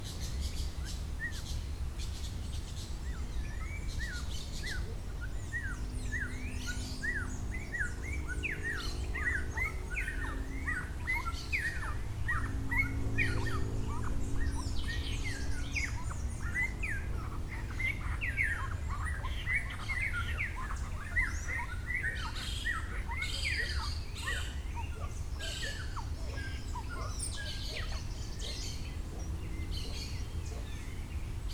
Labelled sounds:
Rufous-backed Wren (Campylorhynchus capistratus)
- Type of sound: duet, song
- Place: Santa Ana, Provincia de San José (United World College Costa Rica), Costa Rica
- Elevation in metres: 900
- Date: 2017-09-17 12:30
- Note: I am unaware of the technical conditions or details I used to make this recording - used primarily for identification of species found at that location. However, two birds were only 5-7 m away ( I assume recording was made with a Tascam DR-07 using the internal mics, gain @45)